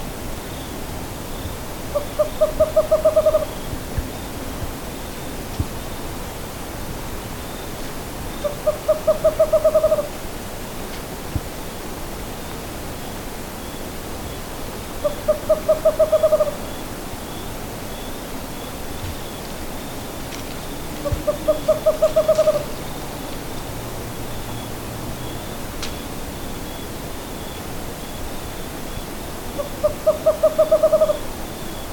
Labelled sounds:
Western Screech Owl (Megascops kennicottii)
- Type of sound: call